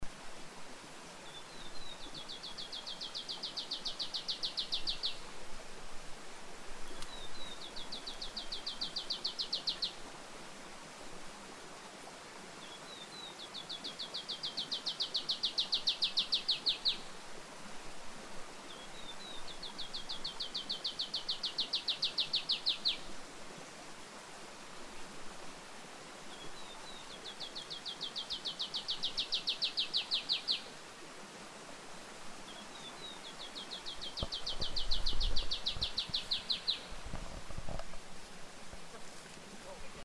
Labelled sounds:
Buff-rumped Warbler (Myiothlypis fulvicauda)
- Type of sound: song
- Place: Reserva de la Biosfera Río Plátano - Casa de Tabla, Colon, Honduras
- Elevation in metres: 360
- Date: 2015-07-06 07:00